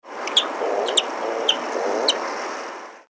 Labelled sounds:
Austral Rail (Rallus antarcticus)
- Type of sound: call
- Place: Peninsula Valdes, Chubut, Argentina